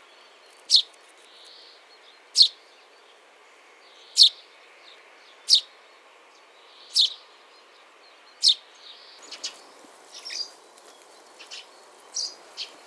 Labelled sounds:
Eurasian Tree Sparrow (Passer montanus)